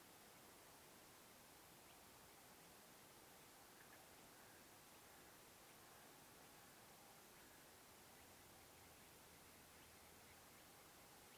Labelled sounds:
Spotted Crake (Porzana porzana)
- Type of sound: song